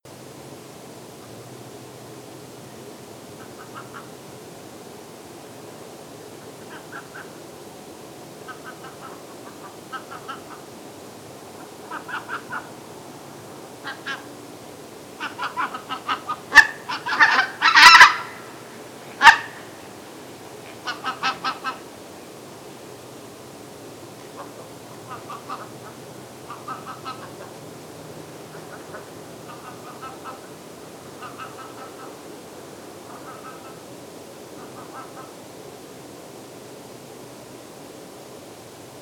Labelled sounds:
Greater White-fronted Goose (Anser albifrons)
- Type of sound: flight call
- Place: Arnhem, Arnhem, Gelderland, Netherlands
- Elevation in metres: 10
- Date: 2016-12-15 01:15
- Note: Very Loud and Clear!